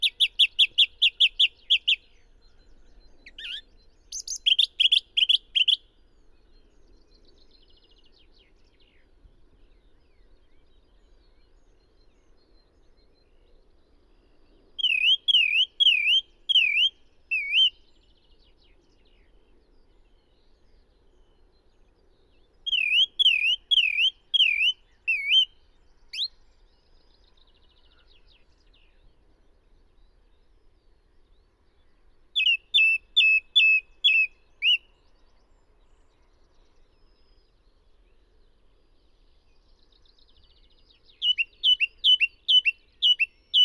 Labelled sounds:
Song Thrush (Turdus philomelos)
- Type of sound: song
- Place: Ryedale District (near Helperthorpe), North Yorkshire, England, United Kingdom
- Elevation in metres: 80
- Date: 2017-06-02 05:54